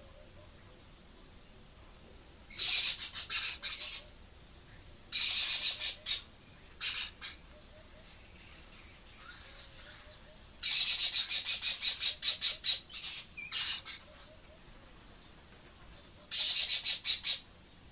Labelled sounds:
Lesser Kestrel (Falco naumanni)